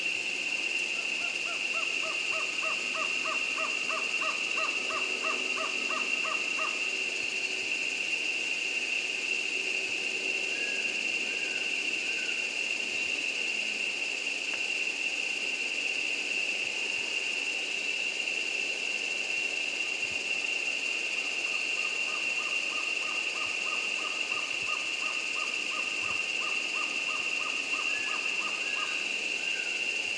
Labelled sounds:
Slaty-tailed Trogon (Trogon massena)
- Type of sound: song
- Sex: male
- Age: adult
- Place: Carara NP Loop trail, Costa Rica
- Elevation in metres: 90
- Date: 2024-02-11 09:30